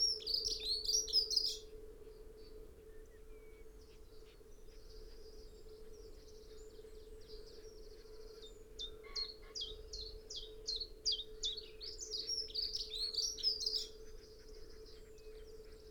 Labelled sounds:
Common Chiffchaff (Phylloscopus collybita)
- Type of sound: song